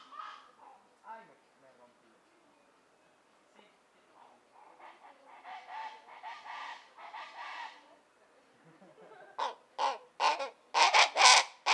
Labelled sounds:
Rufous-headed Chachalaca (Ortalis erythroptera)
- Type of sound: song